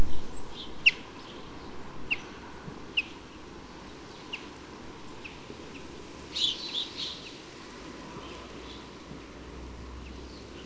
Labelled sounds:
Common Chaffinch (Fringilla coelebs)
- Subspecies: coelebs